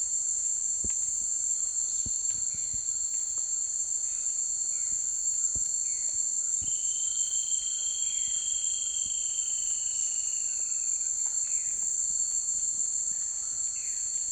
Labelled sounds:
White-chested Puffbird (Malacoptila fusca)
- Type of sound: song